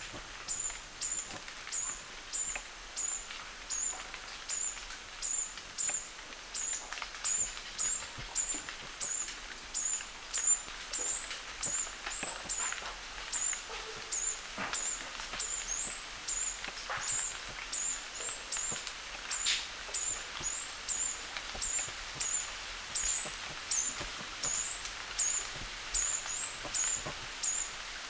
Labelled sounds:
Ruby-cheeked Sunbird (Chalcoparia singalensis)
- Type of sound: call
- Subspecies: interposita
- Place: Khlong Suan, Khlong Saeng Wildlife Sanctuary, Suratthani Province, Thailand
- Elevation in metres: 110
- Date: 2014-04-21 15:50
- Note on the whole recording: Could not see if this was foraging contact calls or begging behaviour